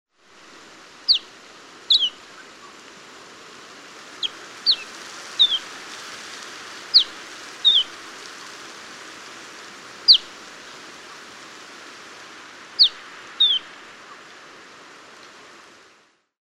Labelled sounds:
Amethyst Sunbird (Chalcomitra amethystina)